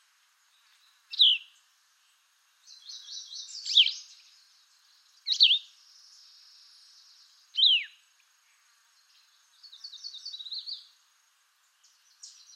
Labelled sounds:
Plumbeous Vireo (Vireo plumbeus)
- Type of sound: song